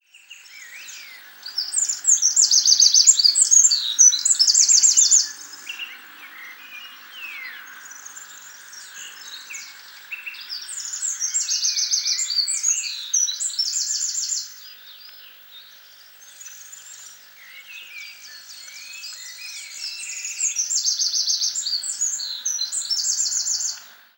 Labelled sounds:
Eurasian Wren (Troglodytes troglodytes)
- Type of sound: song
- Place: Tarifa, Spain
- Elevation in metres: 30
- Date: 2015-03-30 07:00